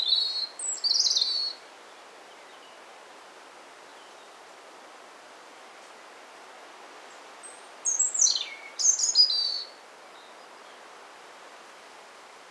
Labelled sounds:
European Robin (Erithacus rubecula)
- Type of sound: song